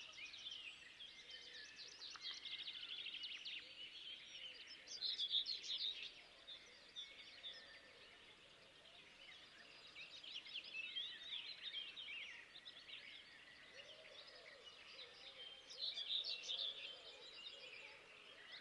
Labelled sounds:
Common Whitethroat (Curruca communis)